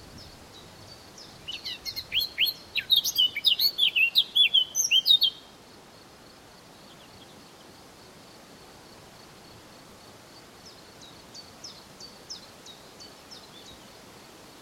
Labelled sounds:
Eurasian Blackcap (Sylvia atricapilla)
- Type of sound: song